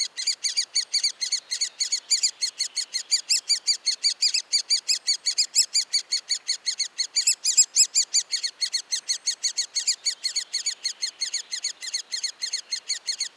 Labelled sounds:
Great Spotted Woodpecker (Dendrocopos major)